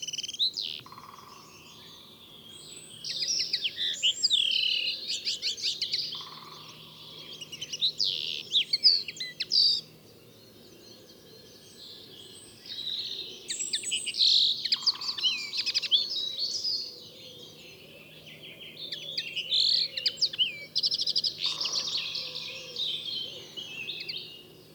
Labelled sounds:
Common Linnet (Linaria cannabina)
- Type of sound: song